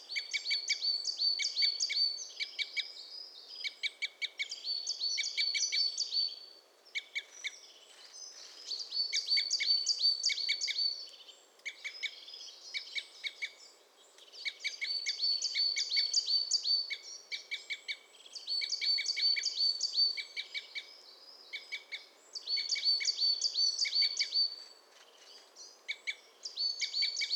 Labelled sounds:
Red Crossbill (Loxia curvirostra)